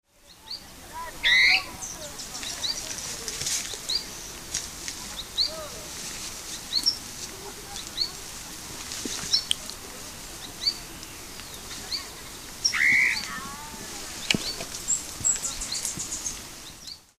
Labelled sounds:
Highland Elaenia (Elaenia obscura)
- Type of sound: Call
- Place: Machu Picchu, Cuzco, Peru
- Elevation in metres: 2000
- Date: 2011-11-06 6:00
- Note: Some Thamnophilidae?